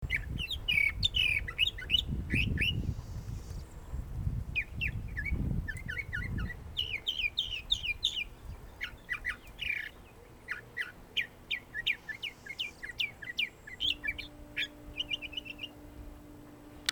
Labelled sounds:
Northern Mockingbird (Mimus polyglottos)
- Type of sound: song
- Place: Puerto Rico
- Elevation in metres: 5
- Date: 2015-11-24 15:00